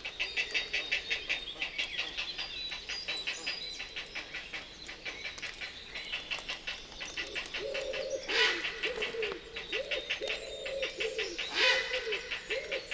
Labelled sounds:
Grey Heron (Ardea cinerea)